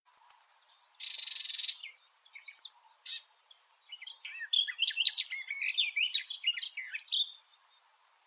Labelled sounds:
Barred Warbler (Curruca nisoria)
- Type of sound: song
- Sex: male
- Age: adult
- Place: Kupina, Općina Oprisavci, Brodsko-posavska županija, Croatia
- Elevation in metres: 80
- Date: 2021-05-06 08:00